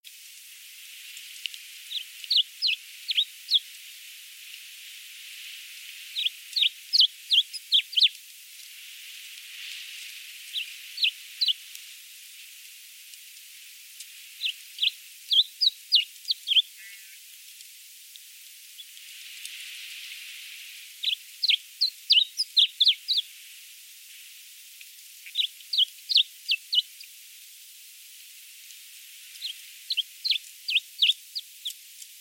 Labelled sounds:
Cape Bunting (Emberiza capensis)
- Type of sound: song
- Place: Barkly East, Drakensberg District, Eastern Cape, South Africa
- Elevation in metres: 2600
- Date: 2016-03-20 11:30
- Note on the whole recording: Bird seen calling from a rock in a very mountainous area